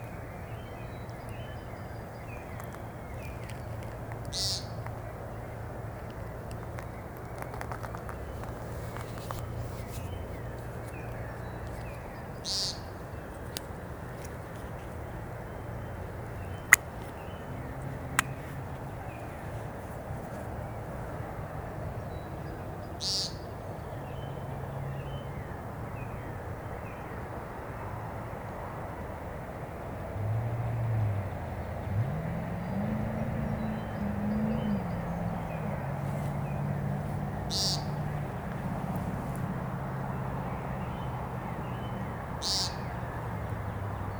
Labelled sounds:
American Woodcock (Scolopax minor)
- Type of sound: call
- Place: Ottawa, Ottawa Division, Ontario, Canada
- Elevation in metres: 60
- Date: 2020-04-02 06:00